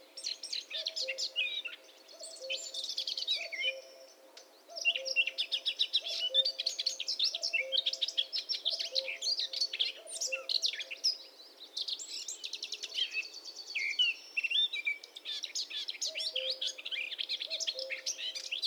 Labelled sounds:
Eurasian Blackcap (Sylvia atricapilla)
- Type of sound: song